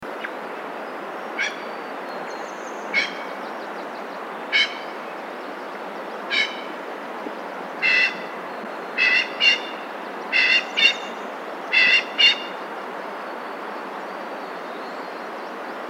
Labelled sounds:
Lady Amherst's Pheasant (Chrysolophus amherstiae)
- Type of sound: call, call male
- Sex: male
- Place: Labahe Nature Reserve, Sichuan, China
- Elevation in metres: 2400
- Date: 2012-06-04 11:00